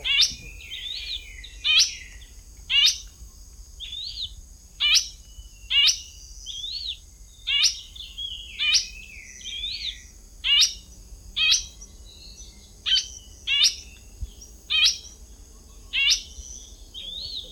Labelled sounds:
Finsch's Bulbul (Iole finschii)
- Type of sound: song
- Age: adult
- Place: Mersing District (near Kahang), Johor, Malaysia
- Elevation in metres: 60
- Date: 2022-05-25 08:27